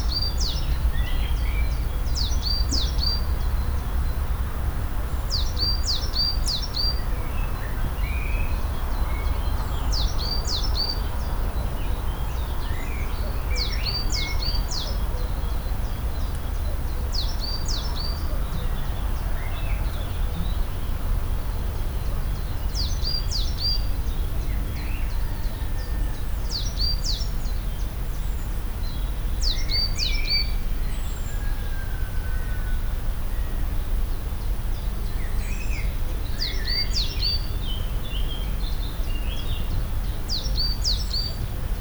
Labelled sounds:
Coal Tit (Periparus ater)
- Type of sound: song